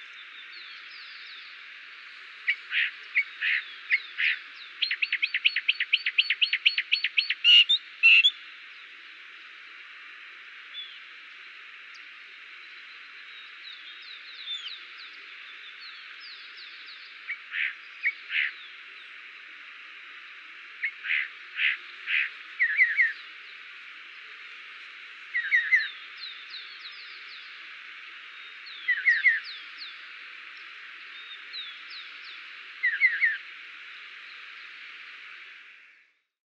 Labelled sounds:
Patagonian Mockingbird (Mimus patagonicus)